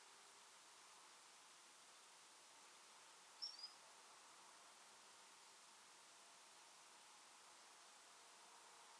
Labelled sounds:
Common Sandpiper (Actitis hypoleucos)
- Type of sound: flight call, nocturnal flight call
- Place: Oldenburg, Niedersachsen, Germany
- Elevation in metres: 10
- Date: 2021-04-13 03:51